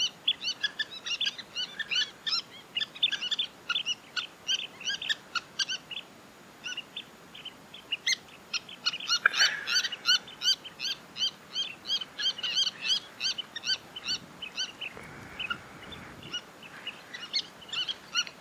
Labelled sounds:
Yellow-billed Tern (Sternula superciliaris)